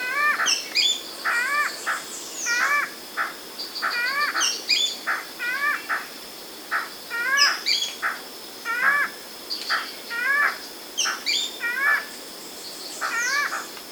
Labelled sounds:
Variable Antshrike (Thamnophilus caerulescens)
- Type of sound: call